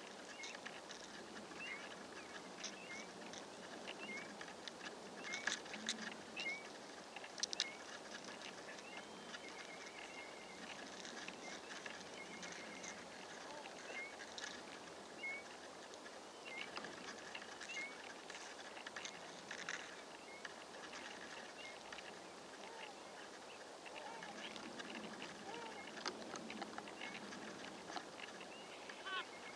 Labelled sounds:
Pacific Golden Plover (Pluvialis fulva)